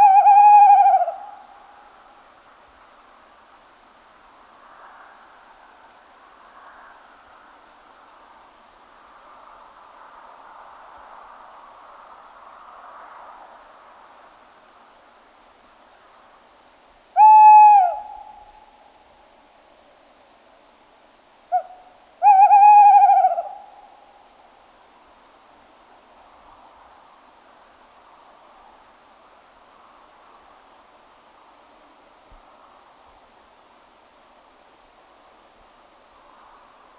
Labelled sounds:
Tawny Owl (Strix aluco)
- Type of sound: song